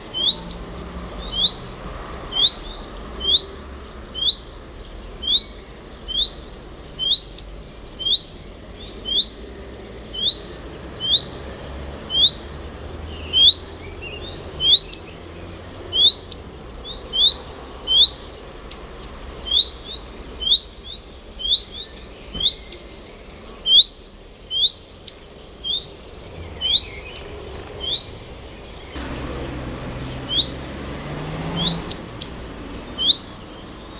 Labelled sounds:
Common Redstart (Phoenicurus phoenicurus)
- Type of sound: alarm call